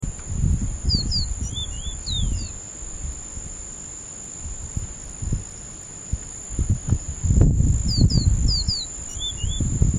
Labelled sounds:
Marsh Seedeater (Sporophila palustris)
- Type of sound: song
- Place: Corredor do Pinheiro road, Cordões Litorâneos region, Rio Grande, Rio Grande do Sul, Brazil
- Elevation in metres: 10
- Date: 2012-02-07 14:00
- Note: After playback; in sawgrass wetland